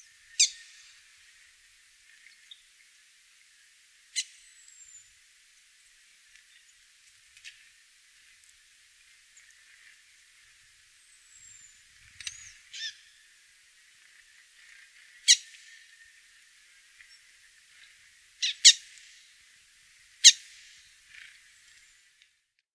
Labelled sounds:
Black-and-white Seedeater (Sporophila luctuosa)
- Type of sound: call